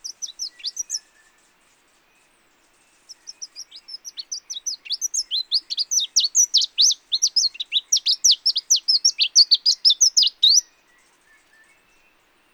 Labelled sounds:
Citrine Warbler (Myiothlypis luteoviridis)